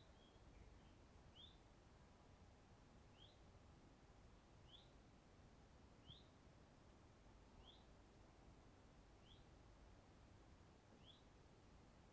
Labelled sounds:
Common Chiffchaff (Phylloscopus collybita)